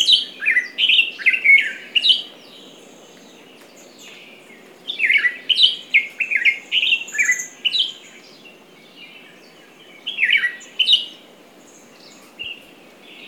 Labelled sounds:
Red-whiskered Bulbul (Pycnonotus jocosus)
- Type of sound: song